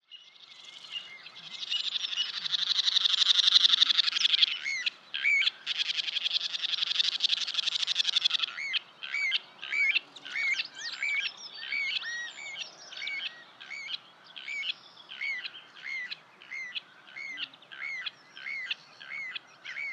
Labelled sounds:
Little Ringed Plover (Charadrius dubius)
- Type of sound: call, song
- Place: Lillskärsudden, Västerbottens län, Sweden
- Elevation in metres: 0
- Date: 2023-05-16 07:30